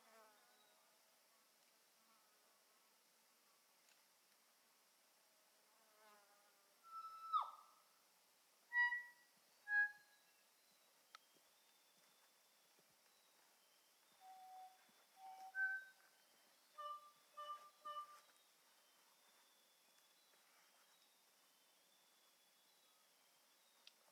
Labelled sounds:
North Island Kokako (Callaeas wilsoni)
- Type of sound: song